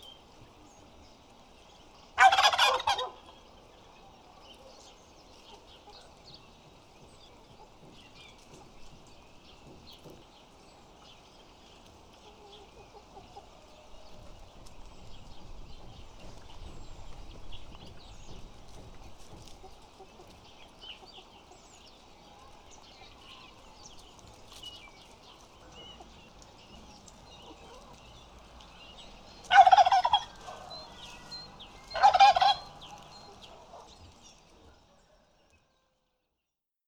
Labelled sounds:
Wild Turkey (Meleagris gallopavo)
- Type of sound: song